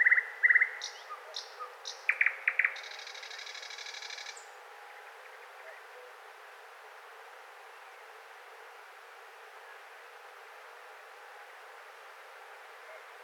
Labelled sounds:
Thrush Nightingale (Luscinia luscinia)
- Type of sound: song